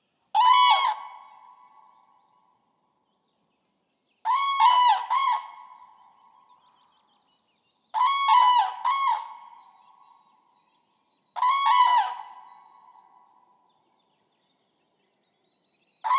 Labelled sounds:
Common Crane (Grus grus)
- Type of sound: call